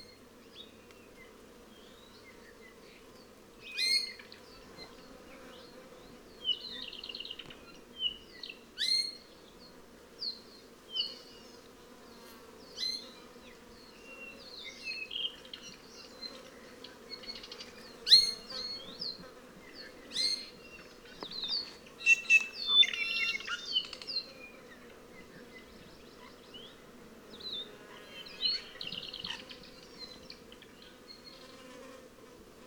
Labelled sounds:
Iiwi (Drepanis coccinea)